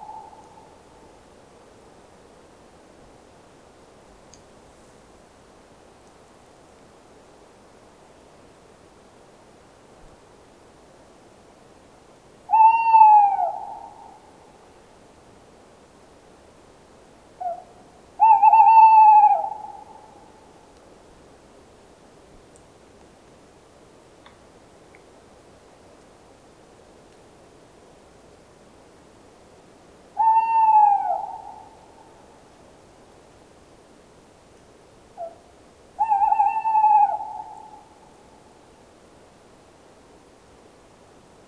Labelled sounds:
Tawny Owl (Strix aluco)